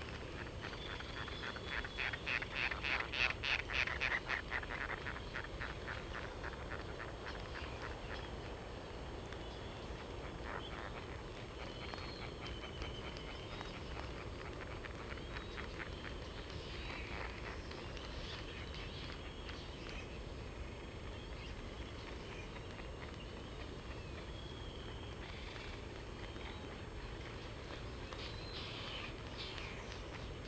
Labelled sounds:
White Tern (Gygis alba)
- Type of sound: call